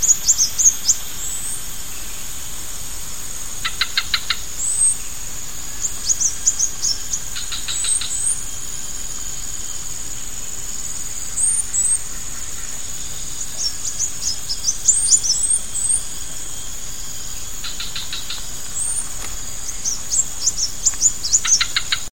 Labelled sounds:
Crimson Sunbird (Aethopyga siparaja)